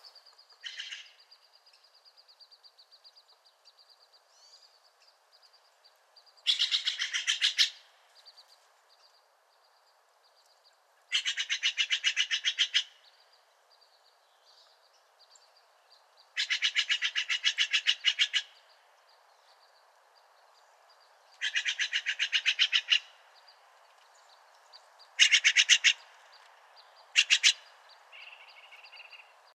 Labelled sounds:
Steller's Jay (Cyanocitta stelleri)